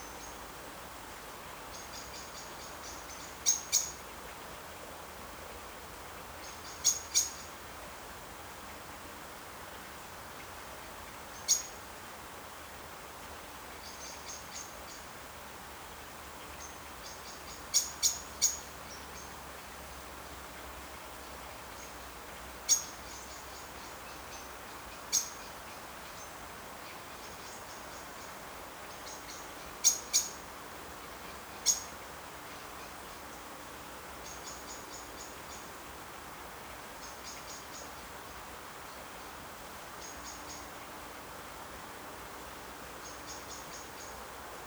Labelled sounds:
Common Blackbird (Turdus merula)
- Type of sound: call